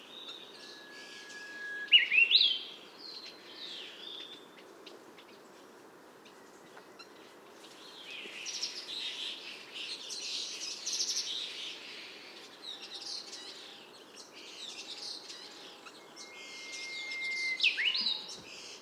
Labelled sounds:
Brown-flanked Bush Warbler (Horornis fortipes)
- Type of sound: song
- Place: Nanheng, Taiwan
- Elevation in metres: 1000
- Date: 2020-04-13 04:30